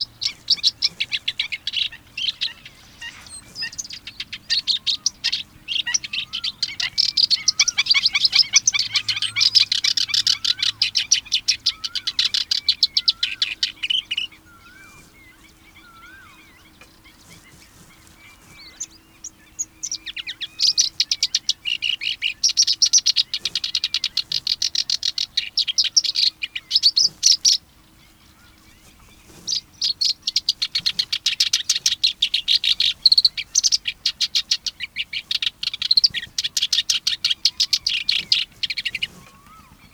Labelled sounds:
Black-browed Reed Warbler (Acrocephalus bistrigiceps)
- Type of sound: song
- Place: Bangkok, Krung Thep Maha Nakhon, Thailand
- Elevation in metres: 0
- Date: 2021-04-26 08:00